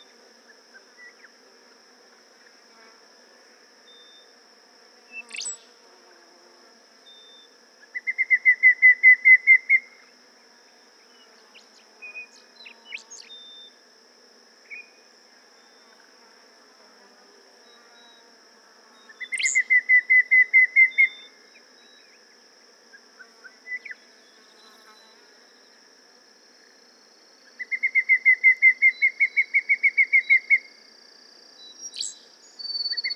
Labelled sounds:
Pallid Cuckoo (Cacomantis pallidus)
- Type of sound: song